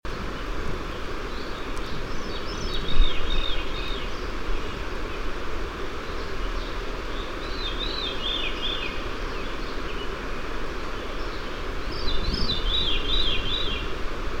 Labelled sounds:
Veery (Catharus fuscescens)
- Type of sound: call, song
- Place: Sierra Nevada Field Station, Sierra County, California, United States
- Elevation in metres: 1700
- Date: 2014-06-11 13:32
- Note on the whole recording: CA rarity (only 16 records for state as of2018); this bird returning for a second year to this location; calls at end of recording